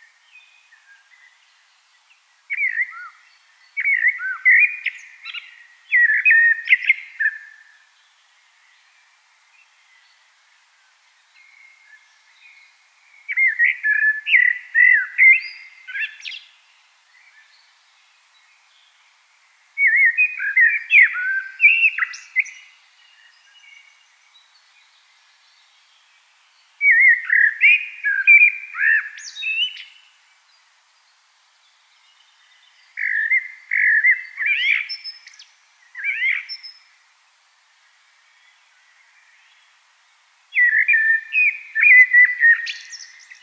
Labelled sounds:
Common Blackbird (Turdus merula)
- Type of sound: song